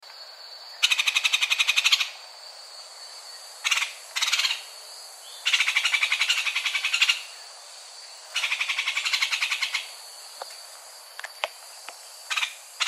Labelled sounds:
Hoffmann's Woodpecker (Melanerpes hoffmannii)
- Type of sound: call
- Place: Santa Rosa National Park, Costa Rica
- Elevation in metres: 300
- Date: 2006-04-27 09:20